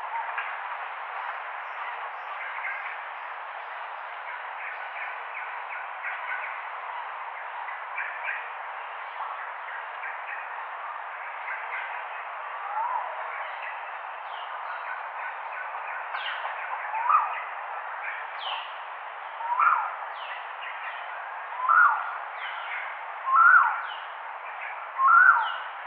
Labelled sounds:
Asian Koel (Eudynamys scolopaceus)
- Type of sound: call